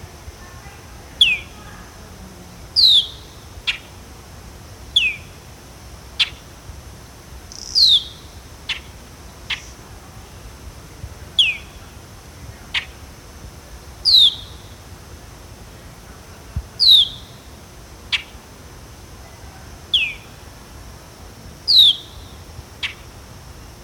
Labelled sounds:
Greyish Baywing (Agelaioides badius)
- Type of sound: song